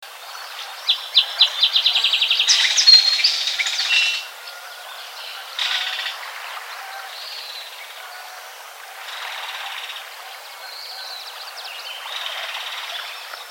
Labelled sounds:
Belted Kingfisher (Megaceryle alcyon)
- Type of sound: call
- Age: adult
- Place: Warrior Point Trail, Sauvie Island, Columbia County, Oregon, United States
- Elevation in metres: 10
- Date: 2020-05-24 09:57